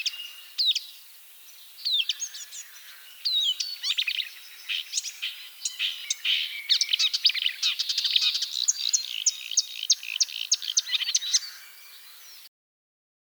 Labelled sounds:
Marsh Warbler (Acrocephalus palustris)
- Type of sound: song